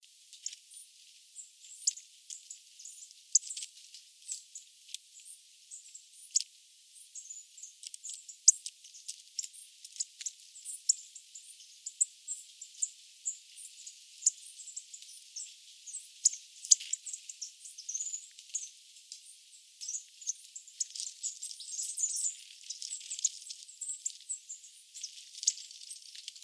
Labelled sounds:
Yellow-scarfed Tanager (Iridosornis reinhardti)
- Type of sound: call
- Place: Bosque Shollet, Villa Rica-Oxapampa Road, Pasco, Peru
- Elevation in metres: 2400
- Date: 2015-06-06 15:30